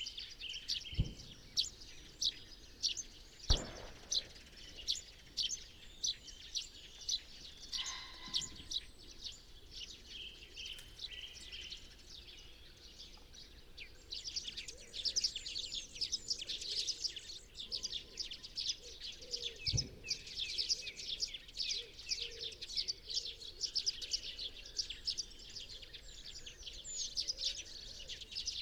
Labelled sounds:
Eurasian Tree Sparrow (Passer montanus)
- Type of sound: call